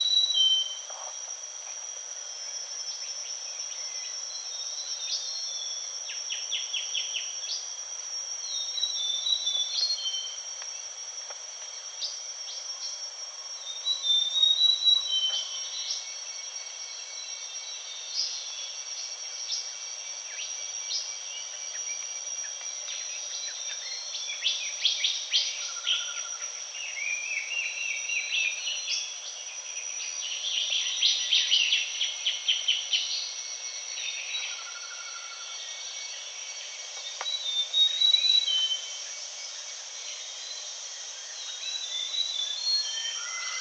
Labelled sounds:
Brown Fulvetta (Alcippe brunneicauda)
- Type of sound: song
- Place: SAFE project, Sabah, Borneo, Malaysia
- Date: 2018-02-26 11:10
- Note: Modified using low- and high-pass filters to filter out device/environmental/human noise. Recorded at the edge of continuous, twice logged forest (once in the 70's and once in the 90's)